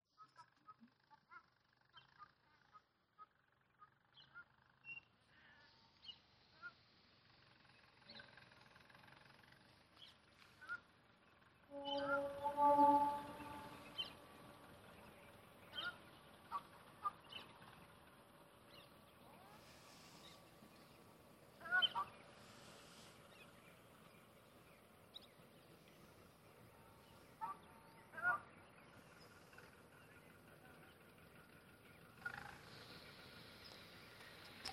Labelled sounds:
Ruddy Shelduck (Tadorna ferruginea)
- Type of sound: alarm call, call
- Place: BTPS_Tapti River, India
- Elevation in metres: 200
- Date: 2017-03-04